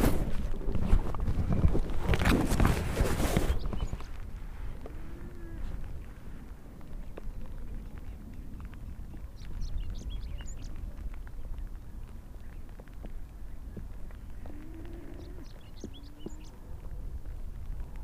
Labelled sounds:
Hellmayr's Pipit (Anthus hellmayri)
- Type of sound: song